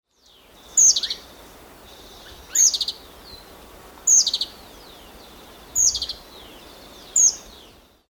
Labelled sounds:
Mountain Wren (Troglodytes solstitialis)
- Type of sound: call
- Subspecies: solstitialis
- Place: Napo: 'Cabañas San Isidro', 1-2 km SW Cosanga, Ecuador
- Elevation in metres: 1940